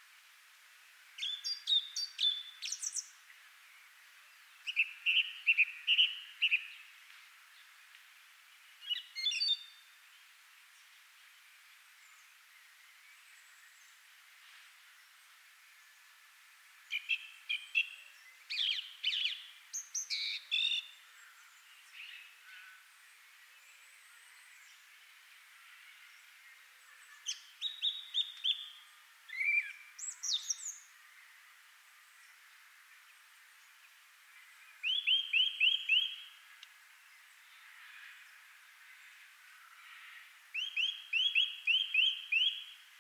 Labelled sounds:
Song Thrush (Turdus philomelos)